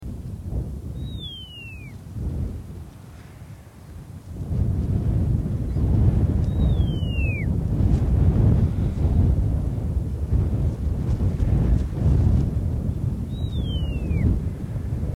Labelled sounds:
Cape Long-billed Lark (Certhilauda curvirostris)
- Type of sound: song
- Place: R382 north of Port Nolloth, Northern Cape, South Africa
- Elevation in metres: 49
- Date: 2003-09-16